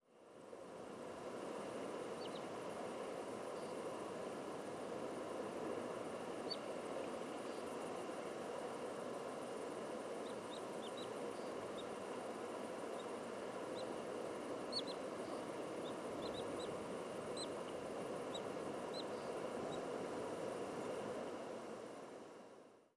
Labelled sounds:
Wood Sandpiper (Tringa glareola)
- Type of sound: nocturnal flight call
- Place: Landsort, Nynäshamn Municipality, Stockholms län, Sweden
- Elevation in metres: 10
- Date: 2023-07-21 02:00
- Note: Typical nocturnal recording at moderate range, minimum of three birds involved